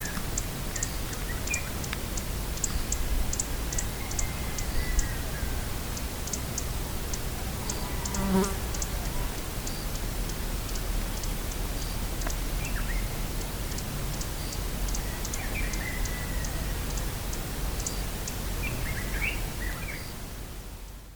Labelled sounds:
Neddicky (Cisticola fulvicapilla)
- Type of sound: call
- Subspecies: hallae
- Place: Masuku Lodge, Choma, Southern, Zambia
- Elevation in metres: 1200
- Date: 2013-03-05 06:00
- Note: 2-3 birds calling in dense grasses